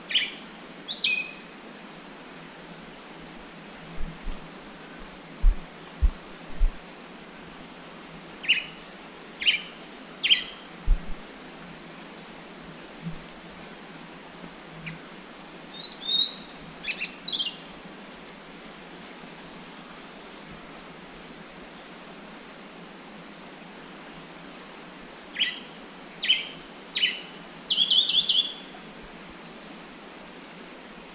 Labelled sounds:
Yellow-legged Thrush (Turdus flavipes)
- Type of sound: song